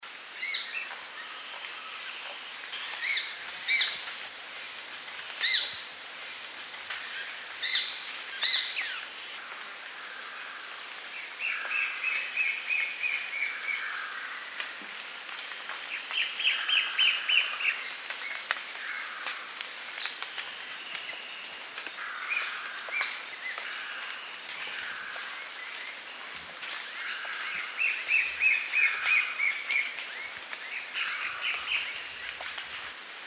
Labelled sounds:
Silvery-flanked Antwren (Myrmotherula luctuosa)
- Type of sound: call, song
- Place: Estação Ecológica de Murici, Murici, Alagoas, Brazil
- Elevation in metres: 580
- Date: 2004-03-11 9:03
- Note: DCB 469-10c